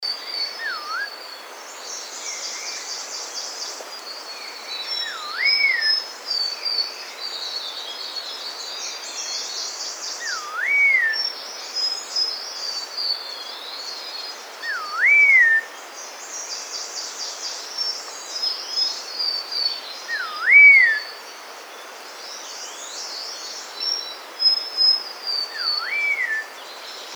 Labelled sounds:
Red-winged Laughingthrush (Trochalopteron formosum)
- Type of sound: song
- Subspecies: formosum
- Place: Longcanggou, Yingjing, Sichuan, China
- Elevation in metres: 1800
- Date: 2014-06-01 08:35